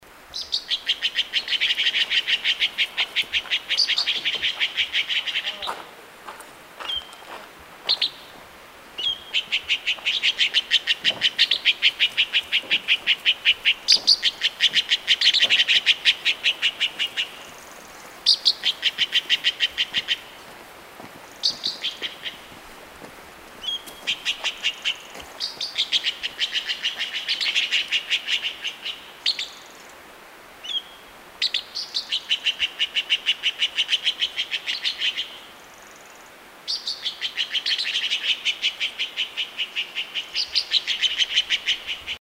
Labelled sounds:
Yellow-billed Blue Magpie (Urocissa flavirostris)
- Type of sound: call
- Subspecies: flavirostris
- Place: Sengor, Bhutan
- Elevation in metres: 3000
- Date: 2012-11-17 11:00
- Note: Two or three birds interacting at the edge of a forest overlooking a pasture